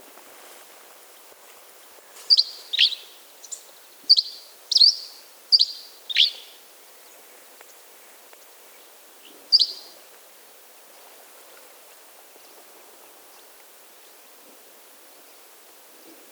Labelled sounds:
American Dusky Flycatcher (Empidonax oberholseri)
- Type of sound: song
- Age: adult
- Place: Old Blewitt Pass, Kittitas County, Washington, United States
- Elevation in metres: 1300
- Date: 2020-05-01 8:16
- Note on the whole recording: Bird perched in large un-leafed bushes on the side of a dirt road